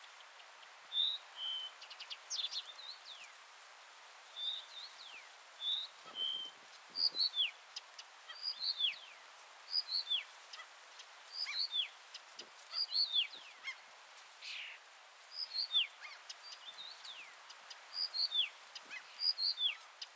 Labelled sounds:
Blyth's Reed Warbler (Acrocephalus dumetorum)
- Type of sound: song
- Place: Tierp Municipality, Uppsala County, Sweden
- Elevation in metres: 0
- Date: 2023-06-11 08:00